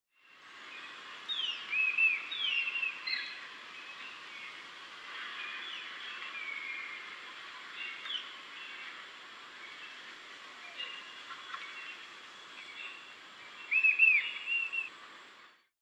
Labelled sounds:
Yellow-crowned Tyrannulet (Tyrannulus elatus)